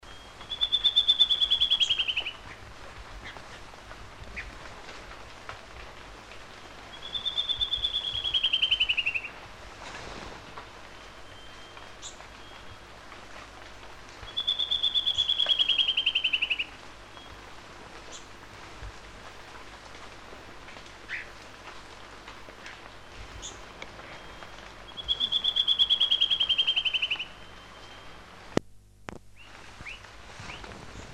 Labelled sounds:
Rufous-backed Antvireo (Dysithamnus xanthopterus)
- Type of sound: song
- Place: nr Nova Friburgo, Tres Picos Park, Brazil
- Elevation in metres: 1300
- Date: 2006-09-26 10:00
- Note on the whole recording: on David Miller's property